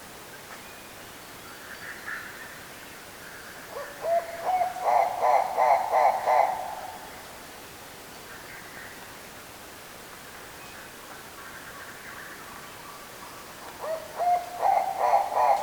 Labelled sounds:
Livingstone's Turaco (Tauraco livingstonii)
- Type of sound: song